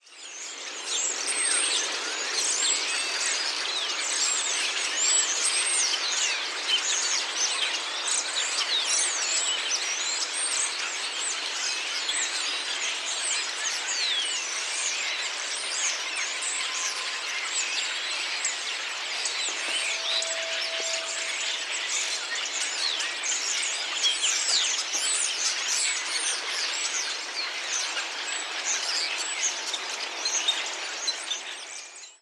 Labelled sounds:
Common Starling (Sturnus vulgaris)
- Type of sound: call, song
- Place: Tychy Hetmańska (near Tychy), Tychy, śląskie, Poland
- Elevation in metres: 260
- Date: 2020-02-27 16:00